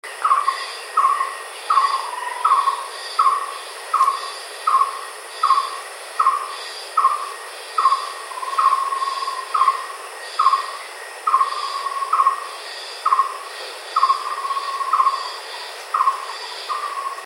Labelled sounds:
Turquoise-throated Barbet (Psilopogon chersonesus)
- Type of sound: call
- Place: Khao Laung National Park, Thailand
- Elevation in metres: 1300
- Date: 2017-03-04 15:30
- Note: Sometime is splited as "Turquoise-throated Barbet" (Psilopogon chersonesus) endemic bird of southern part of Thailand